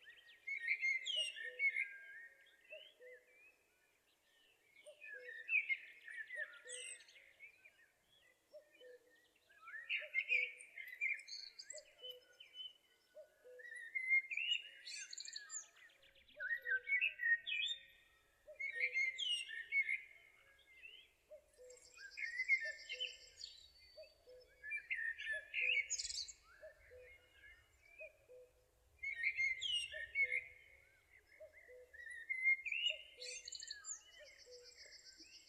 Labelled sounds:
Common Blackbird (Turdus merula)
- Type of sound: dusk song